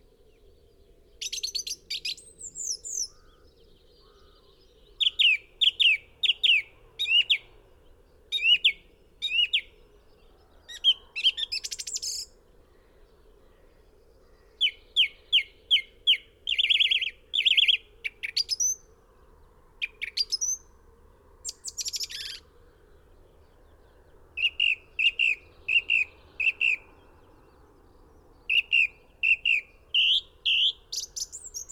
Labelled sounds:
Song Thrush (Turdus philomelos)
- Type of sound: song